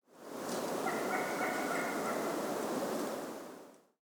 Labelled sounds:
Long-eared Owl (Asio otus)
- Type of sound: call, song
- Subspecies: otus
- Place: Makarud, Mazandaran Province, Iran
- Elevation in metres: 1400
- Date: 2022-04-20 04:45